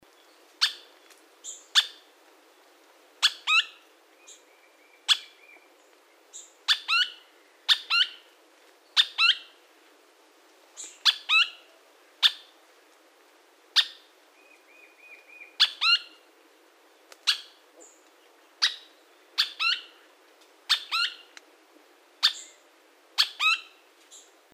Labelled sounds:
White-eyed Foliage-gleaner (Automolus leucophthalmus)
- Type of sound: call
- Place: Barão de Cocais, Minas Gerais State, Brazil
- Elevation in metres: 1
- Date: 2010-06-06 08:52